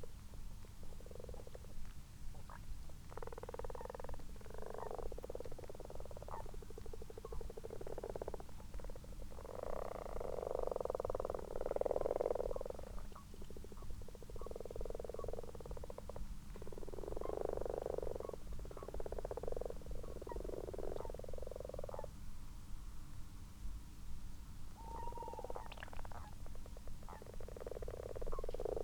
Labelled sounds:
Common Frog (Rana temporaria)
- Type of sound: advertisement call